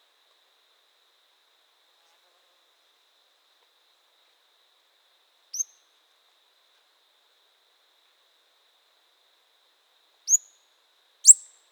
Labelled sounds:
Yellow-olive Flatbill (Tolmomyias sulphurescens)
- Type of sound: call?